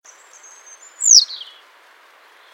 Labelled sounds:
Western Yellow Wagtail (Motacilla flava)
- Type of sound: subsong
- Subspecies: thunbergi
- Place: Lierne, Trøndelag, Norway
- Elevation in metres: 400
- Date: 2020-06-19 19:10